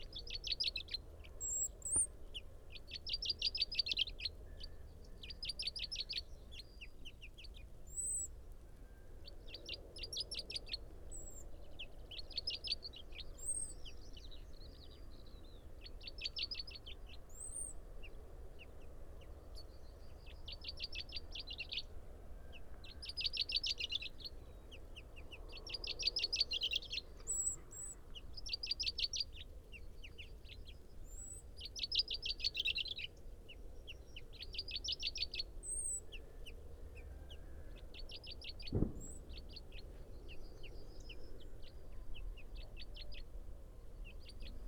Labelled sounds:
Common Chaffinch (Fringilla coelebs)
- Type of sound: song
- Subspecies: coelebs
- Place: Ryedale District, (near Helperthorpe), North Yorkshire, England, United Kingdom
- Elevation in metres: 90
- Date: 2019-02-16 07:43